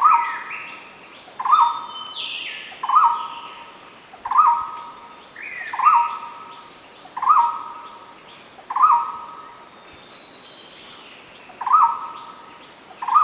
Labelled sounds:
Necklaced Barbet (Psilopogon auricularis)
- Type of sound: song